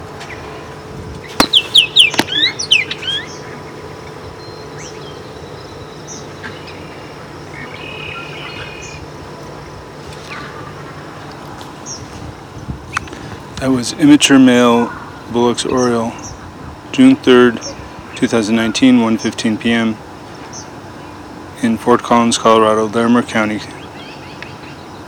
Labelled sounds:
Bullock's Oriole (Icterus bullockii)
- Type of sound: song
- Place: Rocky Mountains (near Fort Collins), Larimer County, Colorado, United States
- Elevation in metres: 1600
- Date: 2019-06-03 13:15
- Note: Immature male (SY)